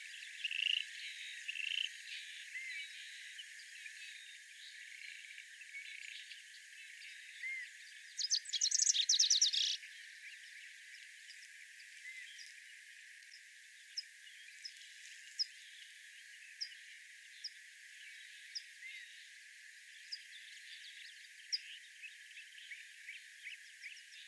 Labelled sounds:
Rufous-crowned Sparrow (Aimophila ruficeps)
- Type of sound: song